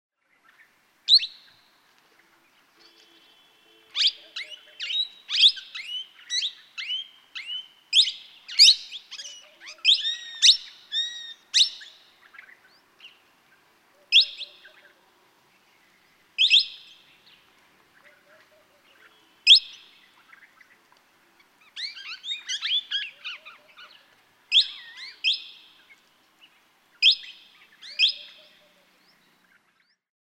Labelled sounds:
Plum-headed Parakeet (Psittacula cyanocephala)
- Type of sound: call
- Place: Kodiyat, Udaipur, Rajasthan, India
- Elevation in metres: 800
- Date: 2019-02-27 09:30